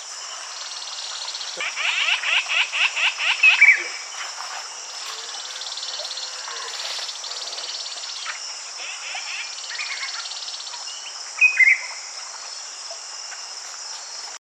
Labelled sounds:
Grey-olive Greenbul (Phyllastrephus cerviniventris)